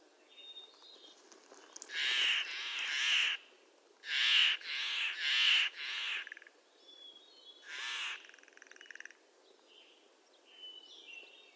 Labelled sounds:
Steller's Jay (Cyanocitta stelleri)
- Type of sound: call